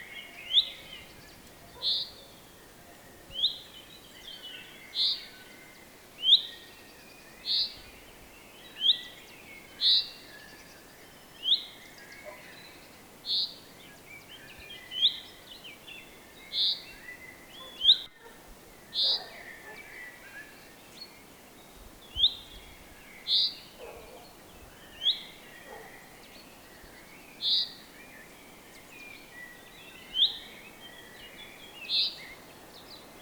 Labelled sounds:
Common Chaffinch (Fringilla coelebs)
- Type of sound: call